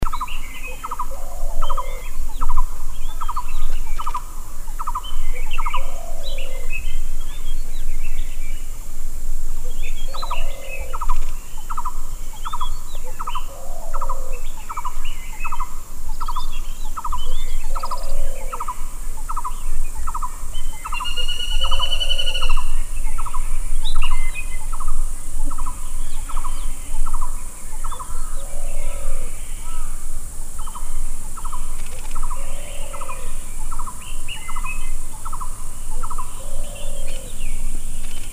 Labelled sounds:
Blue-throated Barbet (Psilopogon asiaticus)
- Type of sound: song
- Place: Digboi Oilfields, Assam, India
- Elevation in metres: 220
- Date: 2011-04-09 07:00